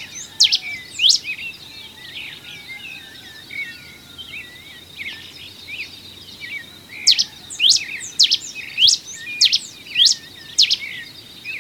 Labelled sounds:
Red Pileated Finch (Coryphospingus cucullatus)
- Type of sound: song